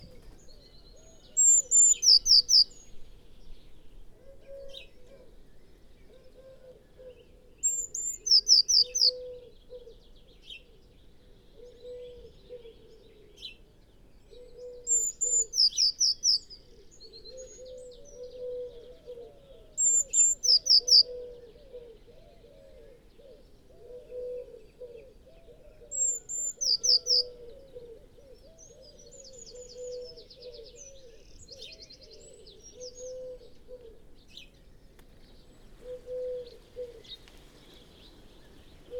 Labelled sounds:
Eurasian Blue Tit (Cyanistes caeruleus)
- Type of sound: song
- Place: Ryedale District (near Helperthorpe), North Yorkshire, England, United Kingdom
- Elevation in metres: 80
- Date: 2015-05-06 05:21